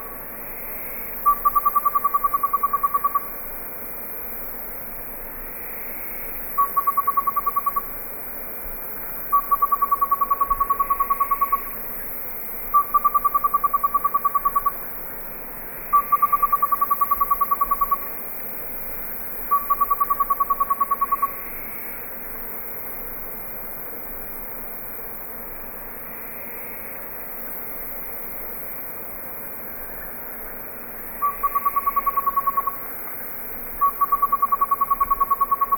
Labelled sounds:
Yellow-rumped Tinkerbird (Pogoniulus bilineatus)
- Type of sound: song